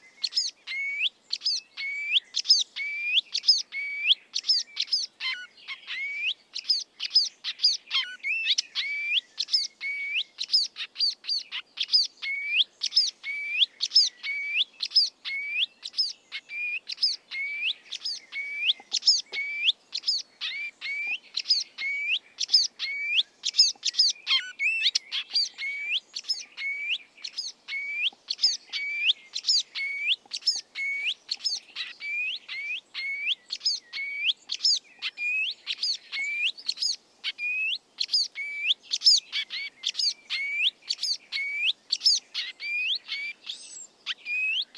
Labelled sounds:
Icterine Warbler (Hippolais icterina)
- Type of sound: song